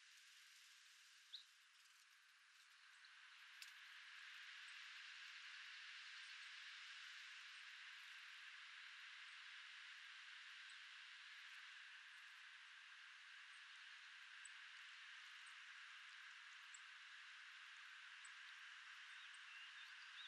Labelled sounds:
Slate-colored Fox Sparrow (Passerella schistacea)